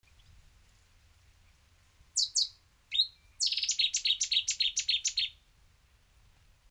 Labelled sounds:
Cetti's Warbler (Cettia cetti)
- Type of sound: song
- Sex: male
- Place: laguna del rincón, córdoba, andalucía, Spain
- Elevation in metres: 340
- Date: 2018-04-08